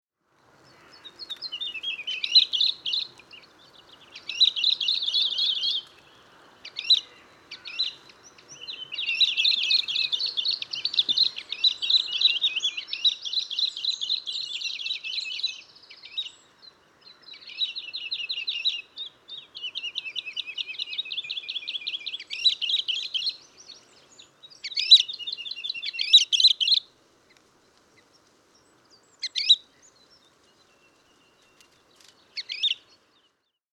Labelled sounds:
Woodlark (Lullula arborea)